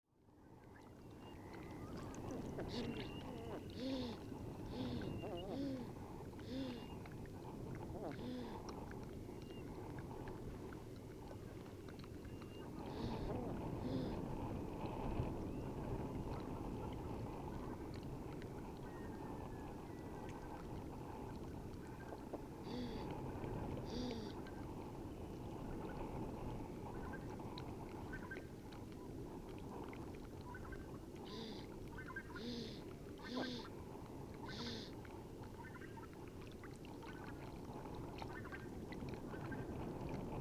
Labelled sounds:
King Eider (Somateria spectabilis)
- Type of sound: call, blowing
- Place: Barrow, North Slope Borough, Alaska, United States
- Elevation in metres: 0
- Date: 2017-06-15 01:15